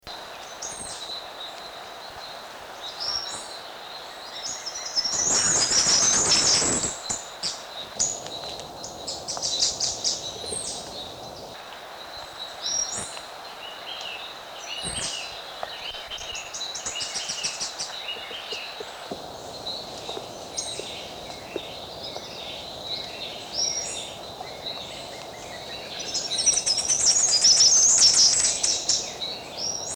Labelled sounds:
Three-banded Warbler (Basileuterus trifasciatus)
- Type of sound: song
- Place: Celica Mountains, near Celica, Ecuador
- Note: Previously published on AVoCet as AV10237. Certainty: 100%. ID determined by: not specifically indicated; recordist normally sees birds recorded and indicates if any question; matches XC cuts. GPS: Google Earth. could include calls